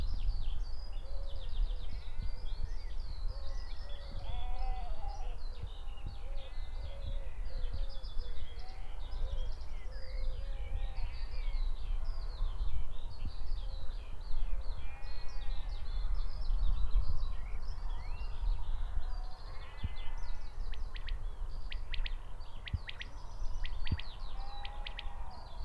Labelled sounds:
Common Quail (Coturnix coturnix)
- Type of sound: song
- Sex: male
- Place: Baile Chèith, Moreibh, Scotland, United Kingdom
- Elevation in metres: 150
- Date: 2017-06-07 10:30